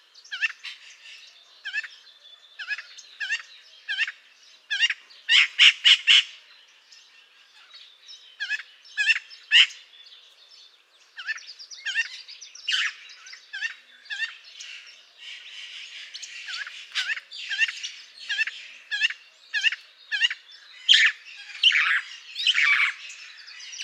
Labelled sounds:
White-fronted Amazon (Amazona albifrons)
- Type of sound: call